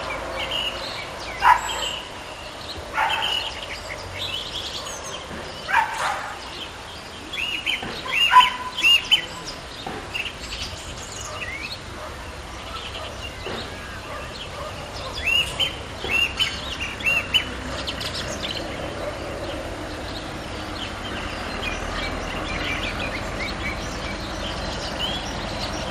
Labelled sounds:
Song Thrush (Turdus philomelos)
- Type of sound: song